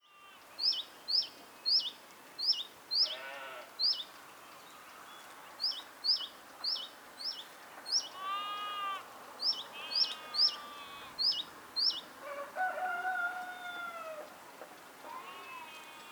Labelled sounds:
Common Chiffchaff (Phylloscopus collybita)
- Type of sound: sweeo call
- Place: Cagnac-les-Mines, Tarn, Occitanie, France
- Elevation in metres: 320
- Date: 2017-03-28 17:05
- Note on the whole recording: Same bird as XC384273. High-pass filter (1500Hz, 6dB)